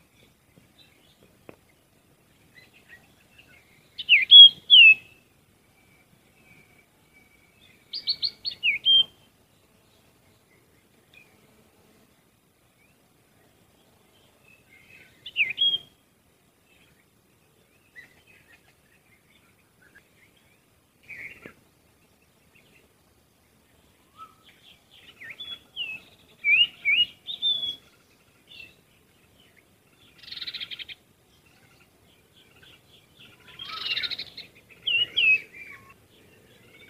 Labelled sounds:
Common Iora (Aegithina tiphia)